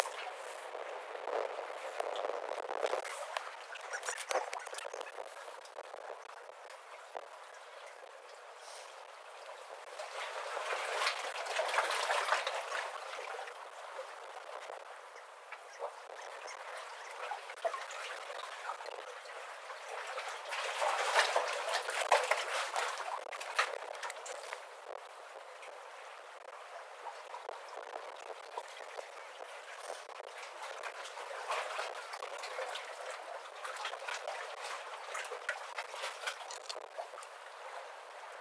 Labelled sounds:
Harlequin Duck (Histrionicus histrionicus)
- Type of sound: call
- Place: Barnegat Light, Ocean County, New Jersey, United States
- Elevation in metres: 0
- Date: 2022-02-21 09:00
- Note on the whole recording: Noise from wind and waves. On rocks in inlet